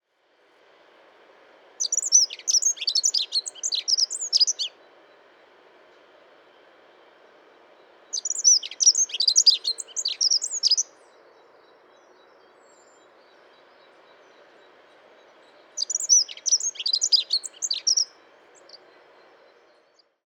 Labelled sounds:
Dunnock (Prunella modularis)
- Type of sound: song
- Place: Arrondissement Turnhout (near Geel), Antwerpen, Vlaams Gewest, Belgium
- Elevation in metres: 20
- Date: 2022-03-04 09:15